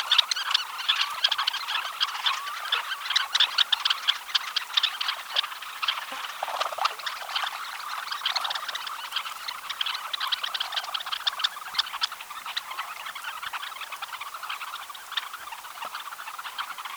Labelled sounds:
Red-necked Phalarope (Phalaropus lobatus)
- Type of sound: call